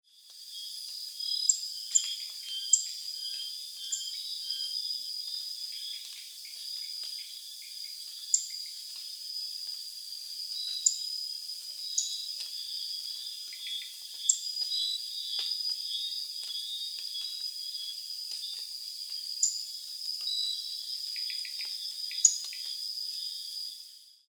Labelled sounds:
Tropical Parula (Setophaga pitiayumi)
- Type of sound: call
- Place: Reserva Las Tangaras, Mindo, Pichincha, Ecuador
- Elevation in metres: 1400
- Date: 2013-12-15 17:16
- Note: One individual foraging in a loose flock. Habitat: secondary forest